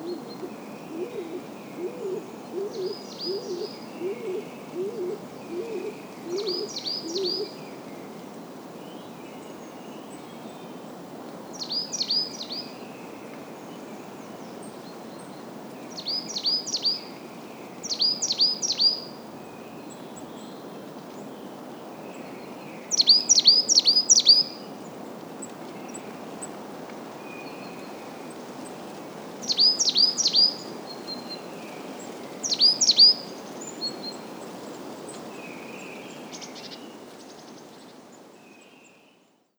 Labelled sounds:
Coal Tit (Periparus ater)